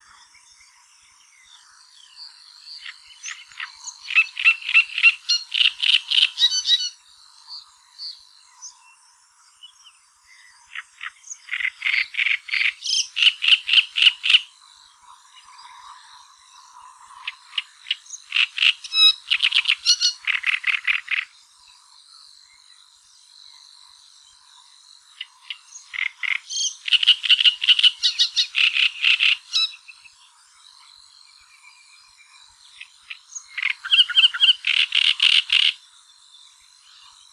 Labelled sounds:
Great Reed Warbler (Acrocephalus arundinaceus)
- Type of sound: song
- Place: Moorlinse Buch, Berlin., Germany
- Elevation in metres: 50
- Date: 2013-05-09 07:00